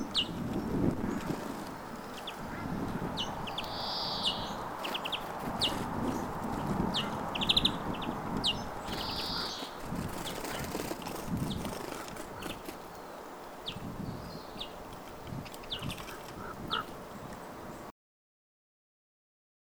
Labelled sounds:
European Greenfinch (Chloris chloris)
- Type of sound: call